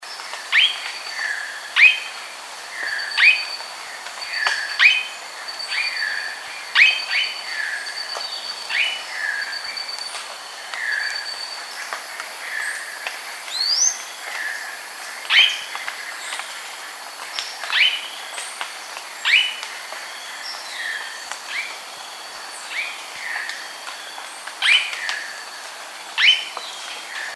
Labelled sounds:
Blue-rumped Manakin (Lepidothrix isidorei)
- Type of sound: call
- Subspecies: isidorei
- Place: Loreto Road, Napo, Ecuador
- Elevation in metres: 1300
- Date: 2001-12-20 09:00
- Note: Vocalizations from two males at a lek